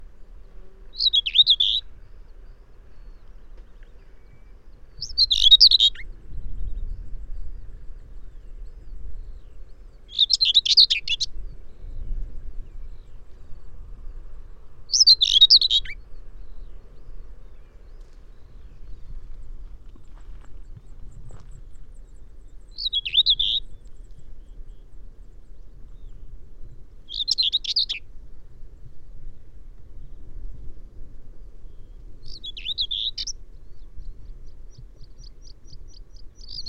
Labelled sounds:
Common Whitethroat (Curruca communis)
- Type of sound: song
- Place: Ireland (near Tacumshane), Wexford, County Wexford, Ireland
- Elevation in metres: 0
- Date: 2021-06-23 18:00